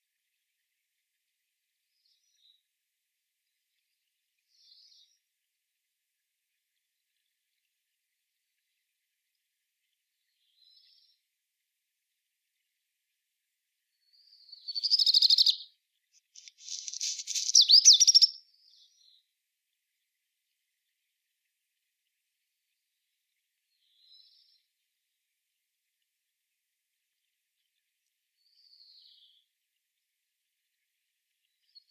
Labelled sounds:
Black Redstart (Phoenicurus ochruros)
- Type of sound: song